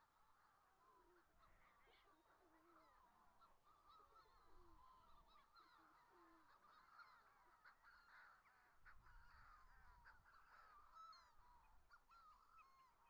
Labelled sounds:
Manx Shearwater (Puffinus puffinus)